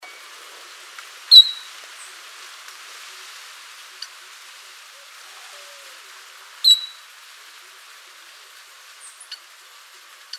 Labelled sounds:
Yellow-shouldered Blackbird (Agelaius xanthomus)
- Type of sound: call
- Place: La Parguera, Puerto Rico
- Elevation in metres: 2
- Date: 2009-04-02 11:25
- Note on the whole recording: Calls from a group of about 5 birds at a feeding area in town; about 2-4m up in tree